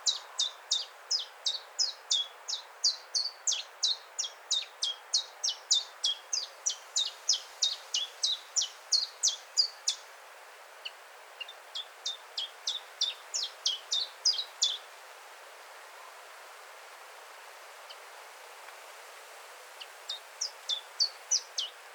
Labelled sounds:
Common Chiffchaff (Phylloscopus collybita)
- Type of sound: subsong